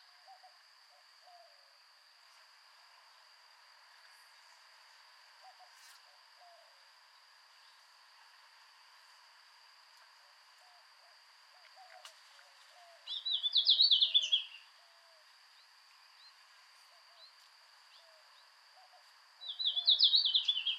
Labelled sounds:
Mangrove Warbler (Setophaga petechia)